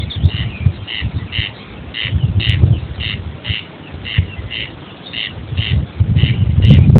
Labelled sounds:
Corn Crake (Crex crex)
- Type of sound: song
- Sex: male
- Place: Brockley, Rathlin Island, Northern Ireland, United Kingdom
- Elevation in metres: 70
- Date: 2019-05-22 07:45